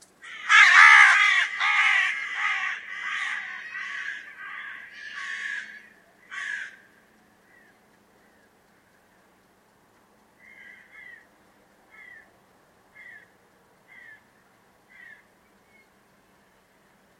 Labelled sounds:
Hooded Crow (Corvus cornix)
- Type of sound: alarm call, call
- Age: adult
- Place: Berlin-Kreuzberg, Germany
- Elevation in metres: 40
- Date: 2022-08-17 08:48
- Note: Some upset adult Hooded crows (Corvus cornix). Urban enviroment with maple, poplar, basswood and plane trees, and also some bushes and lawns. Feeding place covered with gravel. 23°C, light wind, humid, clear sky with a few clouds. WS853. Gain: 5 dB; NR: -9 dB; LPF: No; HPF: No. Bird ID verified by automatic wildlife camera